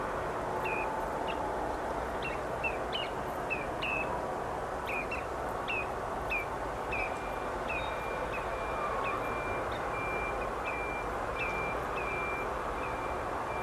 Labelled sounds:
Eurasian Dotterel (Charadrius morinellus)
- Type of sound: flight call, nocturnal flight call
- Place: Saint-Rambert-d'Albon, Drôme, Auvergne-Rhône-Alpes, France
- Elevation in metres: 160
- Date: 2022-09-08 23:30